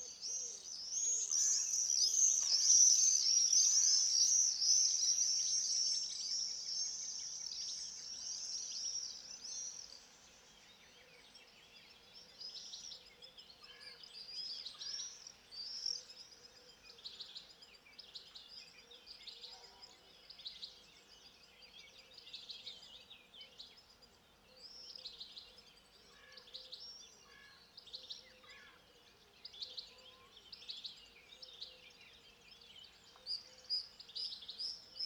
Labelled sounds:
Common Swift (Apus apus)
- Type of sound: flight call